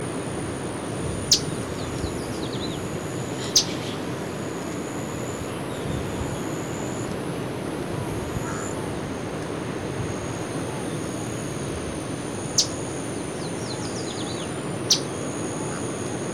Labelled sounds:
Mangrove Warbler (Setophaga petechia)
- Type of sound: call
- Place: Barra de Toro area, Tamaulipas, Mexico
- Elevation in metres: 0
- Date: 2000-06-09 12:00
- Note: ID certainty 100%. (Archiv. tape 105 side A track 49 seq. A)